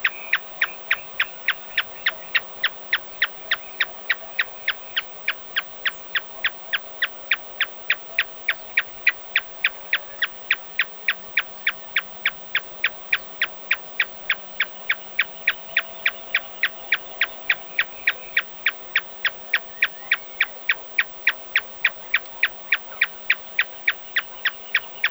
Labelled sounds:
Marsh Tapaculo (Scytalopus iraiensis)
- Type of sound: song